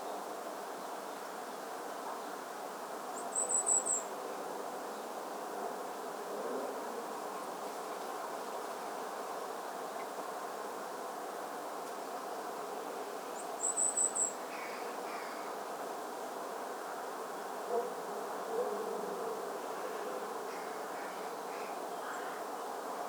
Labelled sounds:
Goldcrest (Regulus regulus)
- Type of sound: call